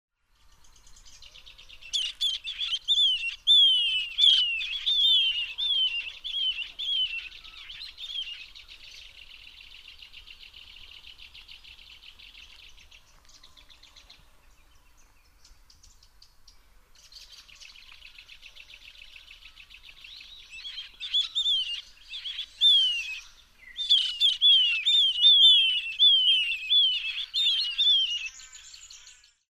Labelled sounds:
Shining Bronze Cuckoo (Chrysococcyx lucidus)
- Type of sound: call
- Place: Dunach Nature Conservation Reserve, Victoria, Australia
- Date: 2023-10-14 08:00